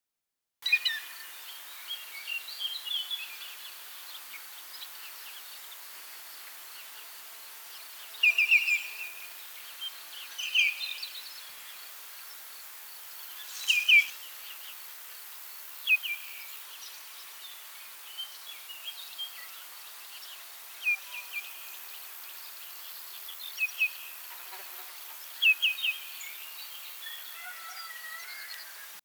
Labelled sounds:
Common Greenshank (Tringa nebularia)
- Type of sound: call, flight call
- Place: Krötenweiher near Thaining, Landsberg, Oberbayern, Bayern, Germany
- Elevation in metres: 700
- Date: 2016-07-10 08:36
- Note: After this little pond has been flooded, there is a slim area, where limicoles come to search for food. HPF